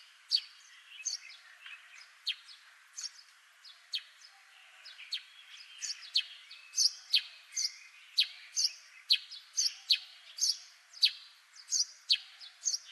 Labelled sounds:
Eurasian Tree Sparrow (Passer montanus)